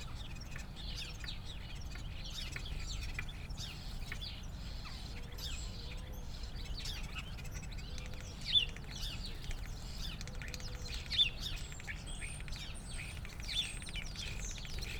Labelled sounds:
Common Starling (Sturnus vulgaris)